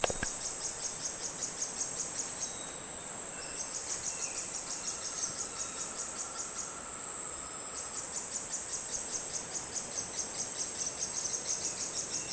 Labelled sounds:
Checker-throated Stipplethroat (Epinecrophylla fulviventris)
- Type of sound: call
- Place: La Chocoana, Guachalito, Nuquí, Chocó, Colombia
- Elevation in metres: 30
- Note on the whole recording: In forest